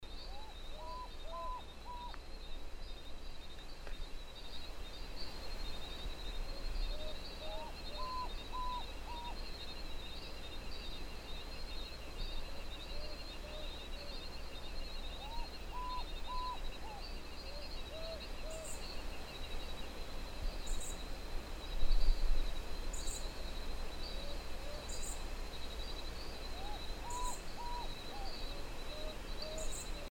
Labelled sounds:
Bare-shanked Screech Owl (Megascops clarkii)
- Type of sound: call
- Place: Fortuna Forest Reserve, Chiriquí, Panama
- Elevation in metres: 900
- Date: 2010-11-14
- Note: Two birds, one with higher pitched call begging (and receiving) food from other